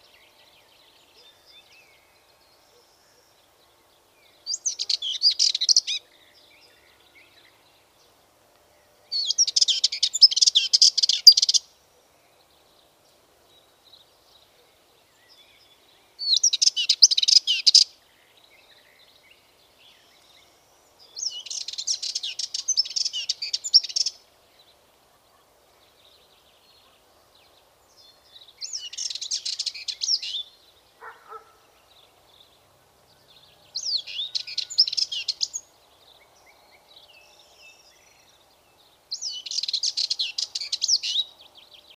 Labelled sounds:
Sardinian Warbler (Curruca melanocephala)
- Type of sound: Song